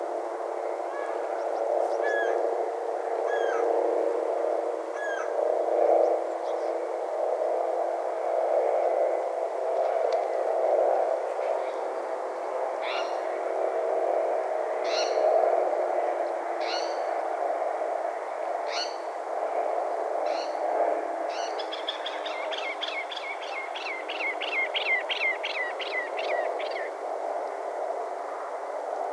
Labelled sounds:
Great Spotted Cuckoo (Clamator glandarius)
- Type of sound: call, three types of call
- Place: Aix-en-Provence, Bouches-du-Rhône, Provence-Alpes-Côte d'Azur, France
- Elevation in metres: 110
- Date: 2021-04-14 18:00